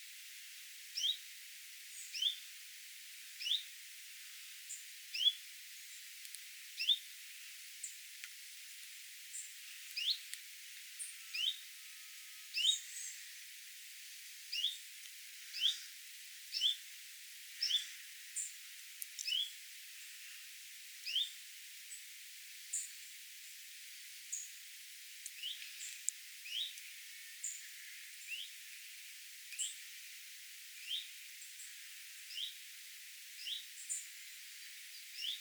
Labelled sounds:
Common Chiffchaff (Phylloscopus collybita)
- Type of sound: call